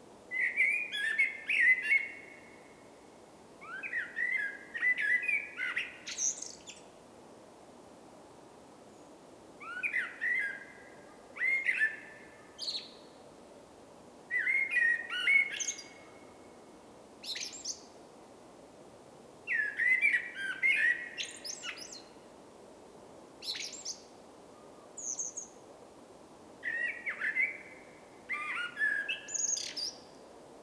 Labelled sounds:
Common Blackbird (Turdus merula)
- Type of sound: song